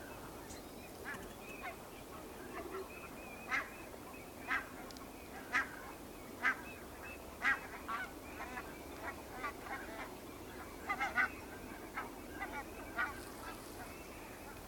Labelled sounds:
Barnacle Goose (Branta leucopsis)
- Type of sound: flight call
- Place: RN Beauguillot - Sainte-Marie-du-Mont, Manche, Normandie, France
- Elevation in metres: 0
- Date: 2021-12-09 09:00